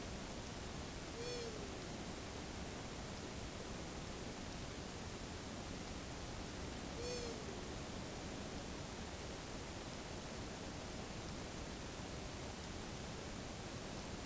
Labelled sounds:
Long-eared Owl (Asio otus)
- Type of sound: song